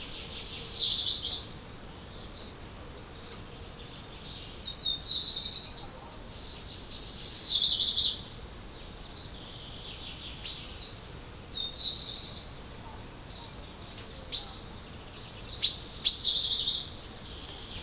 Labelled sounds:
Black Redstart (Phoenicurus ochruros)
- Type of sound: song
- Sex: male
- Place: Parentis-en-Born, Landes forest, Aquitaine, France
- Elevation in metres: 40
- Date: 2015-05-17 13:00
- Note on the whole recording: Bird probably perched on the roof, just above us. We did not move in order to avoid to disturb its song. This species is nesting in our garden every year